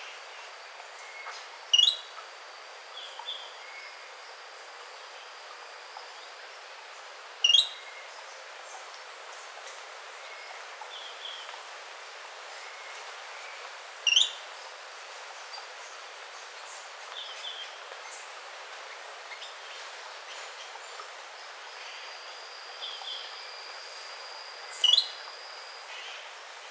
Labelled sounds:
Scale-crested Pygmy Tyrant (Lophotriccus pileatus)
- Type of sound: song